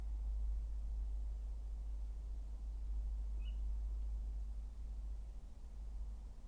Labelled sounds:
Red Knot (Calidris canutus)
- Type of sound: nocturnal flight call
- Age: adult
- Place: Jarrow, County Durham, Great Britain, United Kingdom
- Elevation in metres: 30
- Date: 2020-06-09 23:08